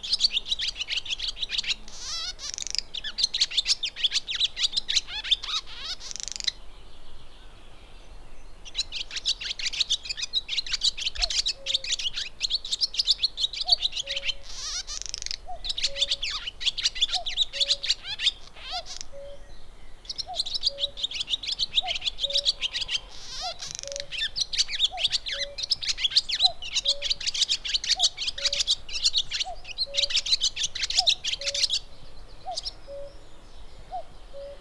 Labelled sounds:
Barn Swallow (Hirundo rustica)
- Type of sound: song